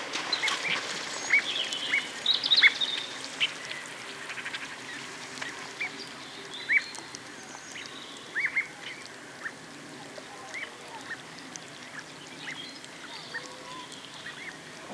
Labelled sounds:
Common Ringed Plover (Charadrius hiaticula)
- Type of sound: call, flight call, short calls
- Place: Dragey-Ronthon, Manche, Normandy, France
- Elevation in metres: 10
- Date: 2019-08-24 22:00